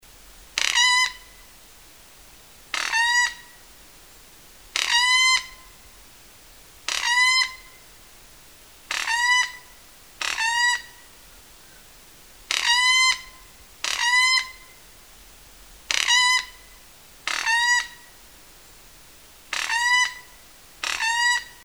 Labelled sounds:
Plate-billed Mountain Toucan (Andigena laminirostris)
- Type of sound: song
- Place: Tandayapa Valley, Pichincha, Ecuador
- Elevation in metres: 2280
- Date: 2003-01-10 07:00